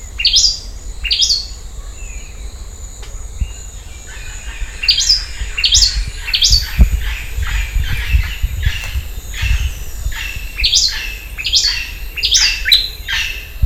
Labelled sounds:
Riverside Wren (Cantorchilus semibadius)
- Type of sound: song